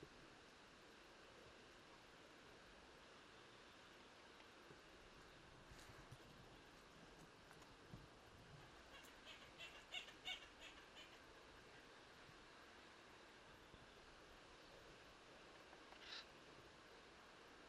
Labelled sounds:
Acorn Woodpecker (Melanerpes formicivorus)